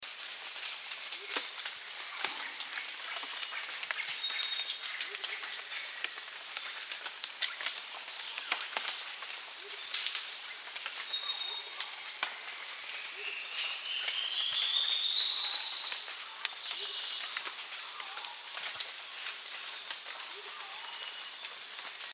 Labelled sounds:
Straight-billed Hermit (Phaethornis bourcieri)
- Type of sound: lekking
- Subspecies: bourcieri
- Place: Ecuador Sacha Lodge, Rio Napo, Orellana, Ecuador
- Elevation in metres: 250
- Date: 2003-09-22 07:00